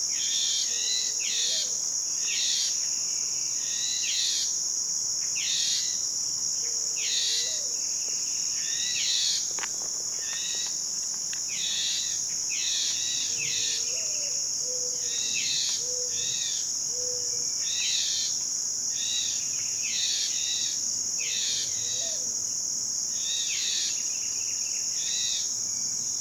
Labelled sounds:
Red-eyed Vireo (Vireo olivaceus)
- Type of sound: alarm call
- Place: Marshall Township (near Wexford), Allegheny County, Pennsylvania, United States
- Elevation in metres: 360
- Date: 2011-08-07 06:30
- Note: Not modified. State Game Land No 203 in Wexford, but no exact coordinates. Deciduous forest. The birds were alarming at an Eastern Screech-owl